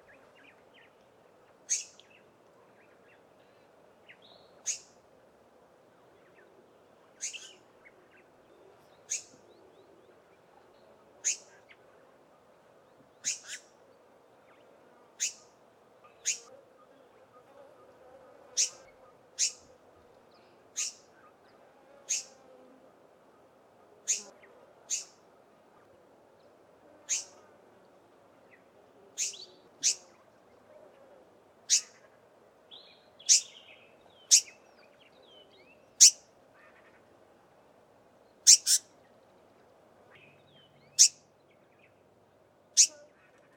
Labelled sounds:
Blue-mantled Crested Flycatcher (Trochocercus cyanomelas)
- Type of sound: song